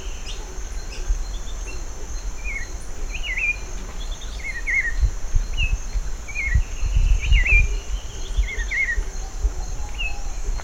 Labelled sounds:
Buff-throated Saltator (Saltator maximus)